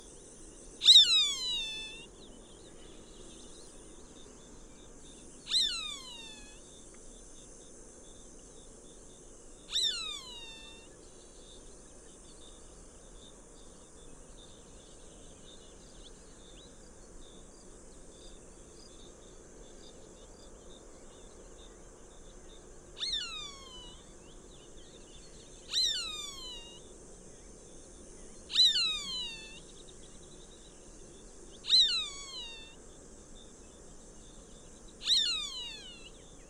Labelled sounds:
Roadside Hawk (Rupornis magnirostris)
- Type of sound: song
- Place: Minatitlán, Veracruz, Mexico
- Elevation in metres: 10
- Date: 2019-06-06 07:30